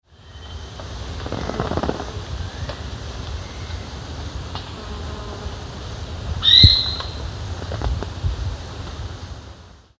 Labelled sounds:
Golden-olive Woodpecker (Colaptes rubiginosus)
- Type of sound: call
- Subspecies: buenavistae
- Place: Morona-Santiago: e-slope Cord. de Cutucú: Uuntsuants, Ecuador
- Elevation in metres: 1025
- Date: 2002-01-26 10:00